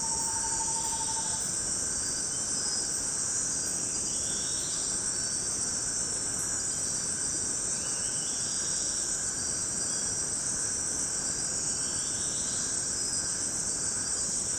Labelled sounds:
Foothill Screech Owl (Megascops roraimae)
- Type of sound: song